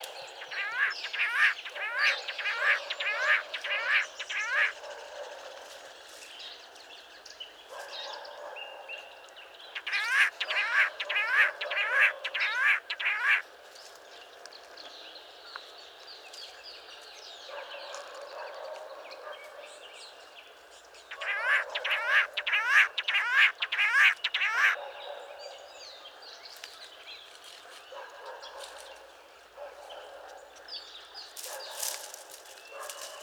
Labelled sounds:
Boucard's Wren (Campylorhynchus jocosus)
- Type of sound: call
- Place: San Pablo Etla, San Pablo Etla, Oaxaca, Mexico
- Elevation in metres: 1800
- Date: 2021-03-12 08:30